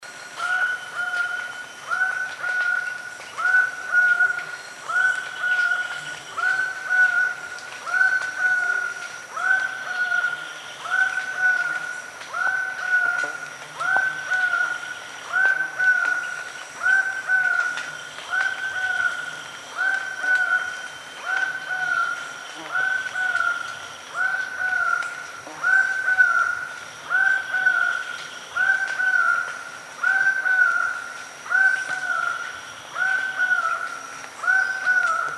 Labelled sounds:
Laughing Falcon (Herpetotheres cachinnans)
- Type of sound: song
- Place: Estação Ecológica de Murici, Murici, Alagoas, Brazil
- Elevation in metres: 570
- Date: 2018-03-01 15:35
- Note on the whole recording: DCB 745-8